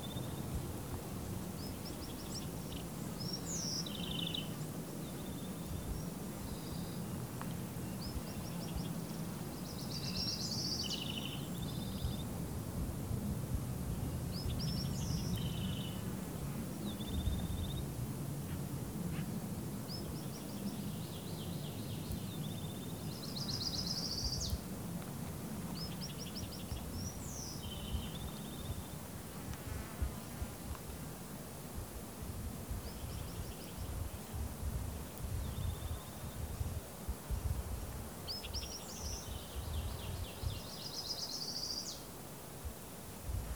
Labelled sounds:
Colima Warbler (Leiothlypis crissalis)
- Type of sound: song